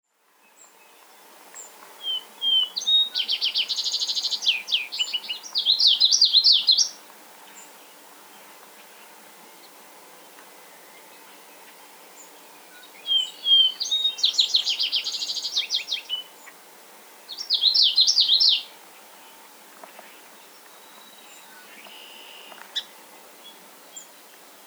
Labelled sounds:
Song Sparrow (Melospiza melodia)
- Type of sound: song
- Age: adult
- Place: Godmanchester, Le Haut-Saint-Laurent, Québec, Canada
- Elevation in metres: 100
- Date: 2019-06-09 05:42